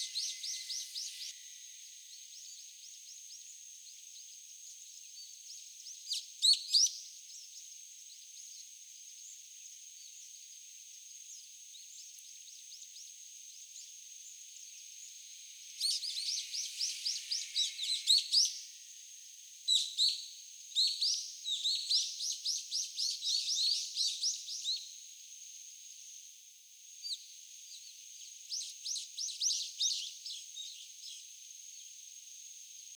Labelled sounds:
Brown-eared Bulbul (Hypsipetes amaurotis)
- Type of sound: song